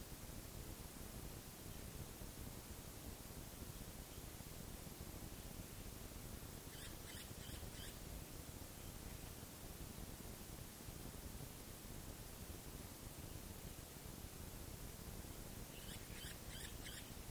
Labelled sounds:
Red-throated Wryneck (Jynx ruficollis)